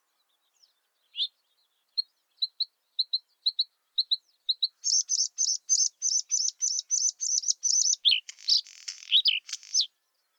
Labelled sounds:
Bluethroat (Luscinia svecica)
- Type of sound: song